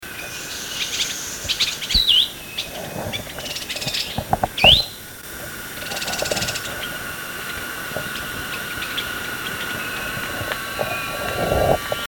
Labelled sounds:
Indochinese Yuhina (Staphida torqueola)
- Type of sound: call
- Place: Tam Dao National Park, Vietnam
- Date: 1996-07-31
- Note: birds in flock calling and singing